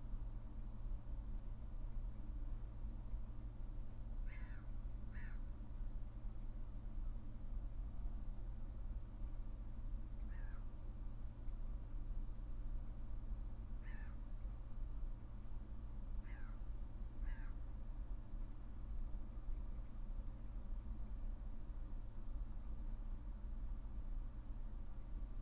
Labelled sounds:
Black-headed Gull (Chroicocephalus ridibundus)
- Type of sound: nocturnal flight call